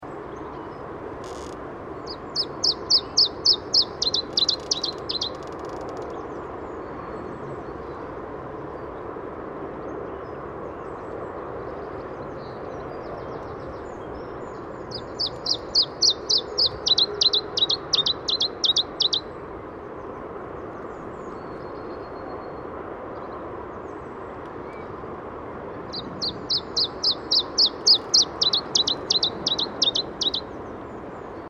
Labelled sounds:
Iberian Chiffchaff (Phylloscopus ibericus)
- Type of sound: song
- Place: Vale of White Horse District (near Southern by Pass), Oxfordshire, England, United Kingdom
- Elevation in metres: 90
- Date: 2018-04-18 15:00